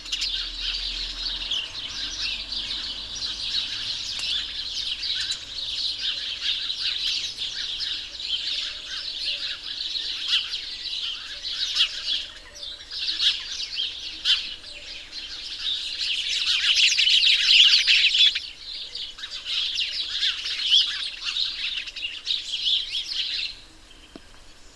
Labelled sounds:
House Sparrow (Passer domesticus)